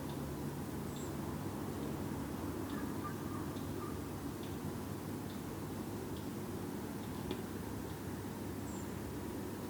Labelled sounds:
Redwing (Turdus iliacus)
- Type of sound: flight call
- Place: Abrantes NFC1, Portugal
- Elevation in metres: 160
- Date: 2018-11-01 00:30